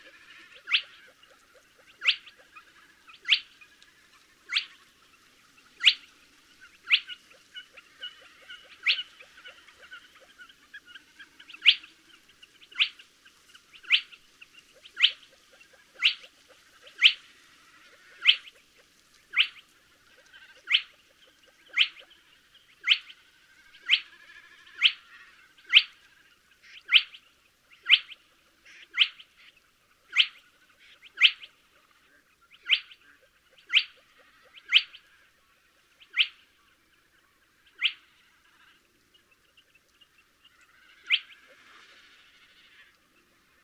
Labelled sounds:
Spotted Crake (Porzana porzana)
- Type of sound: song